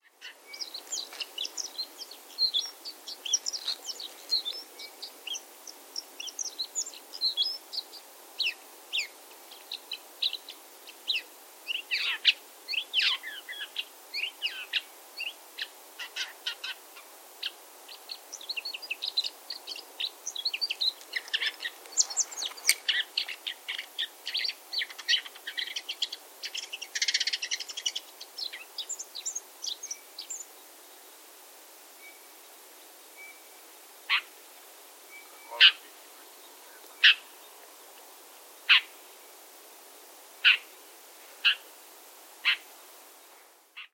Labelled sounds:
Brown Shrike (Lanius cristatus)
- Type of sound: song
- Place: Rechka Mishiha village at Baikal Ringing Station, Tankhoy, Irkutsk, Russian Federation
- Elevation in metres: 460
- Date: 2019-05-30 06:00